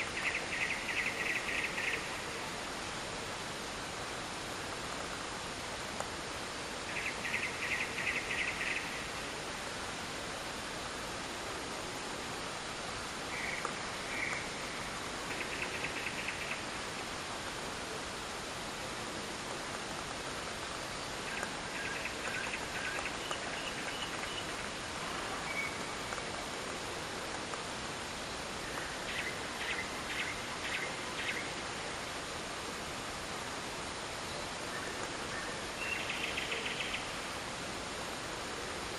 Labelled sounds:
Thrush Nightingale (Luscinia luscinia)
- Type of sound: song